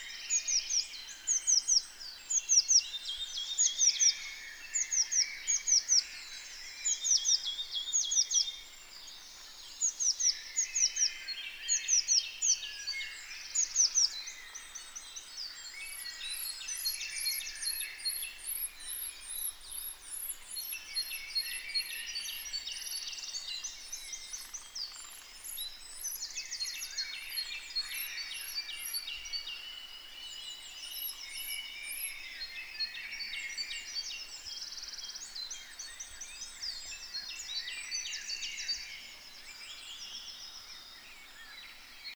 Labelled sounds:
Eurasian Blue Tit (Cyanistes caeruleus)